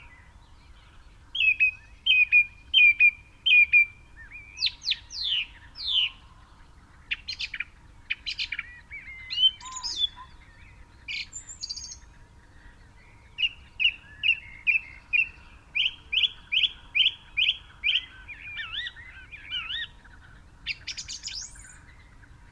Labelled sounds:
Song Thrush (Turdus philomelos)
- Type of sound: song